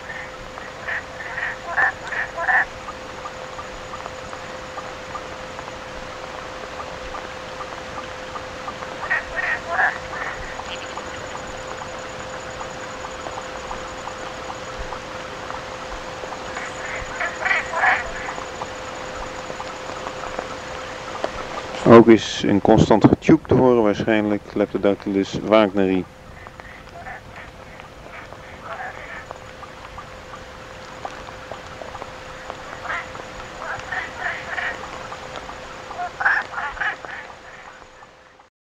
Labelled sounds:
Rocket Treefrog (Boana lanciformis)